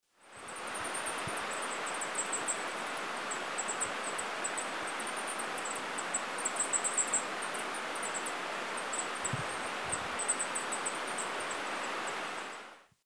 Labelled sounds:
Flamecrest (Regulus goodfellowi)
- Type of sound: call
- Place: Yushan National Park, Taiwan
- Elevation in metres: 3100
- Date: 2009-06-30 06:07